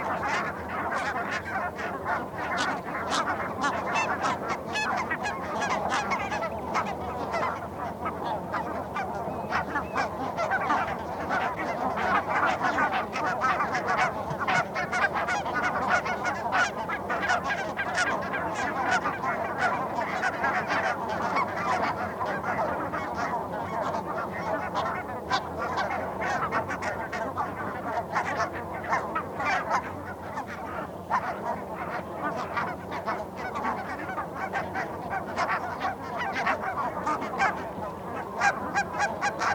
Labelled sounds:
Barnacle Goose (Branta leucopsis)